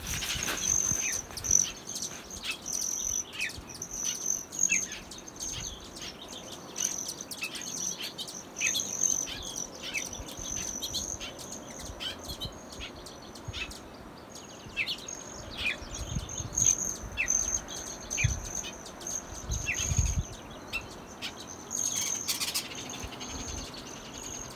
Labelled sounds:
Bullock's Oriole (Icterus bullockii)
- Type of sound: call
- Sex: male
- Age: adult
- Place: Lyons, Boulder County, Colorado, United States
- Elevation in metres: 1700
- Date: 2020-05-07 18:29
- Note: natural vocalization of 2 males interacting